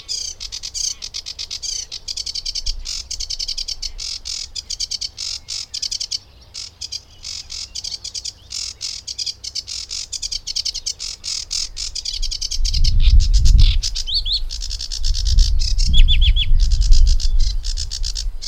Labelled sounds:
Sedge Warbler (Acrocephalus schoenobaenus)
- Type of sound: song